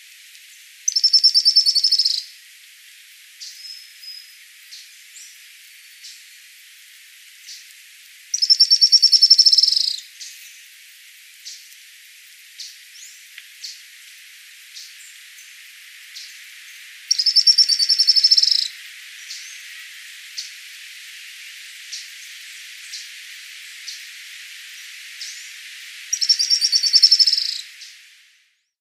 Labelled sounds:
Araucaria Tit-Spinetail (Leptasthenura setaria)
- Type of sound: song
- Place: Itatiaia National Park - Agulhas Negras road, Brazil
- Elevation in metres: 2100
- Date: 2016-08-30 11:30